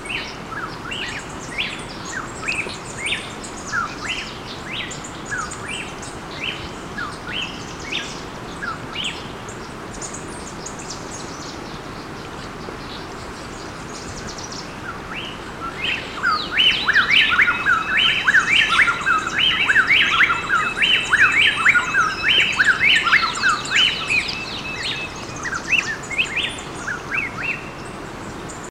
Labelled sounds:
Plain-tailed Wren (Pheugopedius euophrys)
- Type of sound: song